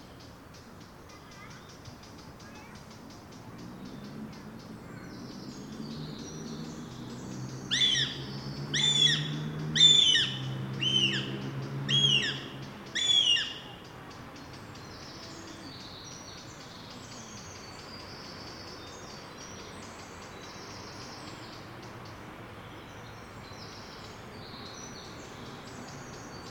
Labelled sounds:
Northern Goshawk (Accipiter gentilis)